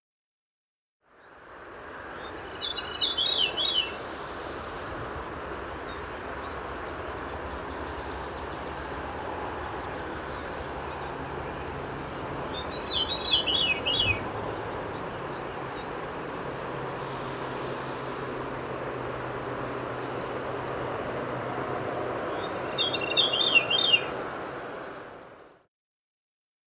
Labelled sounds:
Veery (Catharus fuscescens)
- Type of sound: song
- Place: Fraser-Fort George E (near Hixon), Fraser-Fort George, British Columbia, Canada
- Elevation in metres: 600
- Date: 2018-06-23 07:30
- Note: Veery calling from trees on the other side of a river. Lots of traffic noise from the nearby highway